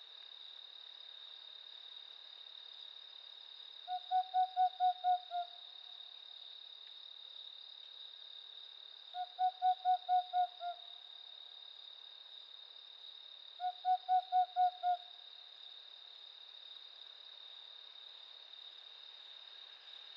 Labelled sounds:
Whiskered Screech Owl (Megascops trichopsis)
- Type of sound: song